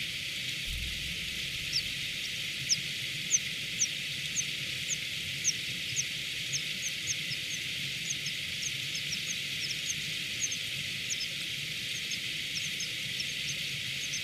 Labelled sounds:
White-throated Dipper (Cinclus cinclus)